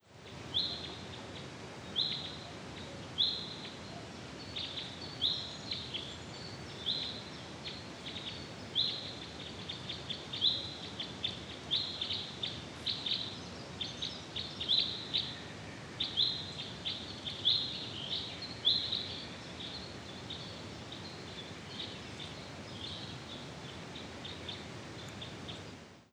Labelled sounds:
Red Crossbill (Loxia curvirostra)
- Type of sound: flight call
- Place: Hössjö, Umeå, Västerbottens län, Sweden
- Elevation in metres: 80
- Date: 2022-07-04 19:00